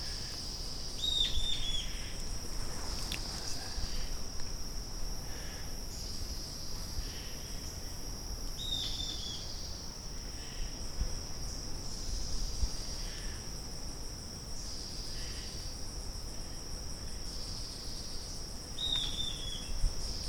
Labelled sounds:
Euler's Flycatcher (Lathrotriccus euleri)
- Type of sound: song
- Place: Wild Sumaco, Napo, Ecuador
- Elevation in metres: 1500
- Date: 2021-09-14 10:00
- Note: FACE Trail